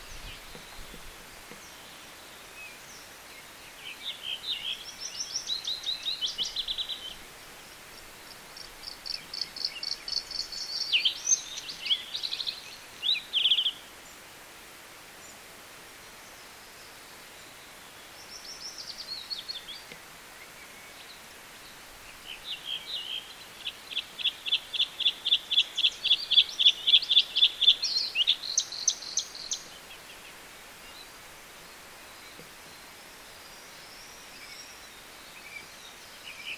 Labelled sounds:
Bluethroat (Luscinia svecica)